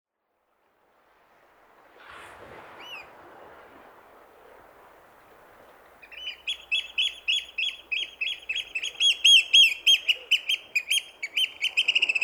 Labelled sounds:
Eurasian Oystercatcher (Haematopus ostralegus)
- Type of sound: call
- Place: Giske, Møre og Romsdal, Norway
- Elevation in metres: 0
- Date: 2013-03-20 11:00